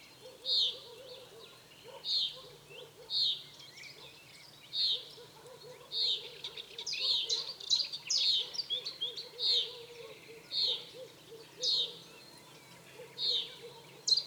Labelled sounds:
Common Chiffchaff (Phylloscopus collybita)
- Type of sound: song